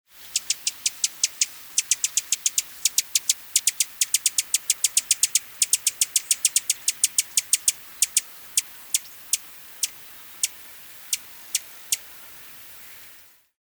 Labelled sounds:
Allen's Hummingbird (Selasphorus sasin)
- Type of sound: flight call
- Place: Tijuana Slough National Wildlife Refuge visitor center, Imperial Beach, San Diego County, California, United States
- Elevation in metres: 0
- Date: 2021-12-11 09:22